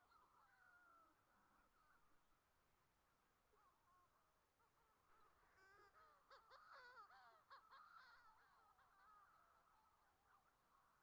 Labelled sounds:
Manx Shearwater (Puffinus puffinus)